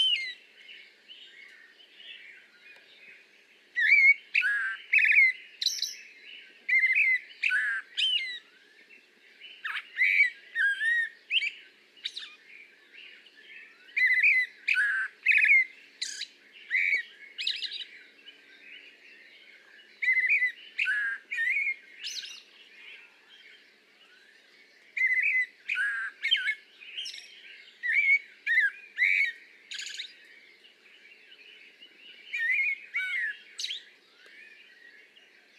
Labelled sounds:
Rufous-backed Thrush (Turdus rufopalliatus)
- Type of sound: song